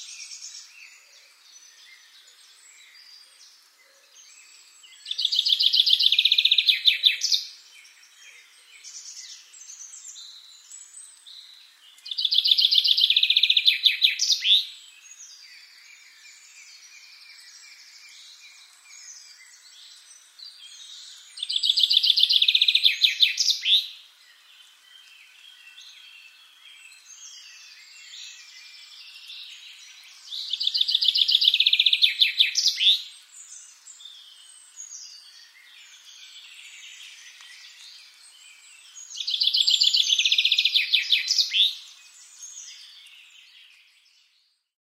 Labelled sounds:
Common Chaffinch (Fringilla coelebs)
- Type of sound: song